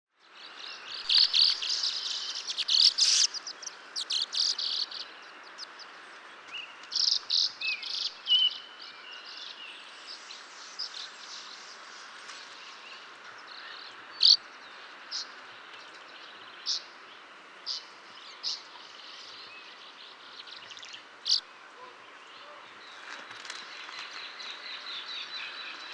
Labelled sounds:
Chilean Swallow (Tachycineta leucopyga)
- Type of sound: call
- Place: PN Puyehue-Aguas Calientes, X Región, Chile
- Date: 2018-12-02 20:00